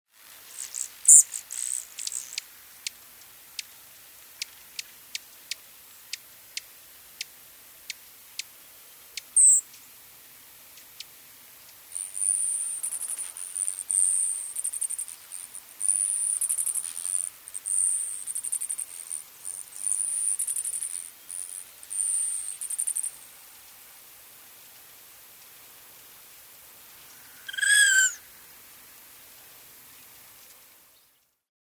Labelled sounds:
Allen's Hummingbird (Selasphorus sasin)
- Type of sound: flight call
- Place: Tijuana Slough National Wildlife Refuge visitor center, Imperial Beach, San Diego County, California, United States
- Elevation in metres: 0
- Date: 2021-12-11 09:28